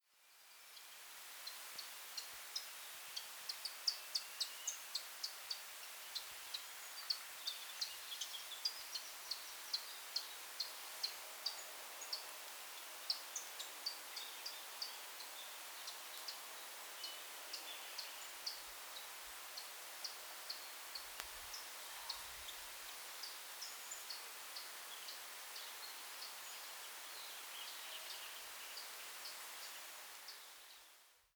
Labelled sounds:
Common Chiffchaff (Phylloscopus collybita)
- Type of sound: song
- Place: Aureilhan, Landes, Nouvelle-Aquitaine, France
- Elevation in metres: 10
- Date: 2021-04-13 10:30
- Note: Excitement-song, male in sexual chase : in the foliage, makes its wings vibrate half-open